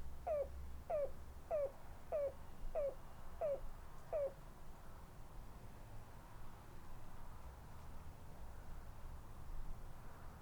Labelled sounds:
Yellow-billed Cuckoo (Coccyzus americanus)
- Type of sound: call